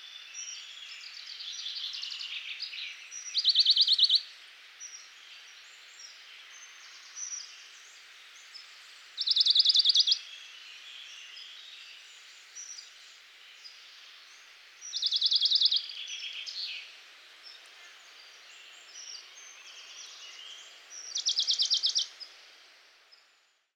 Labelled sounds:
Western Bonelli's Warbler (Phylloscopus bonelli)
- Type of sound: song